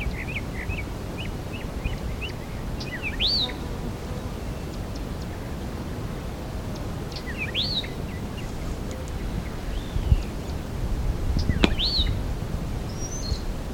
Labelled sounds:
White-eyed Vireo (Vireo griseus)
- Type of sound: song